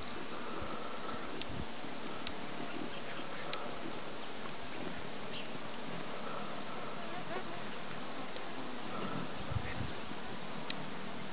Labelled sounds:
Horned Sungem (Heliactin bilophus)
- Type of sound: song